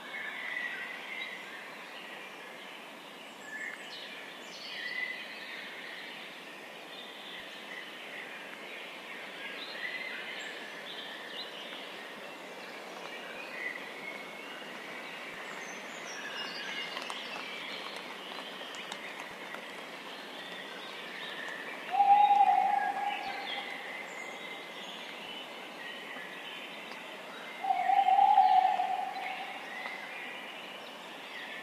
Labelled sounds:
Tawny Owl (Strix aluco)
- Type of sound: song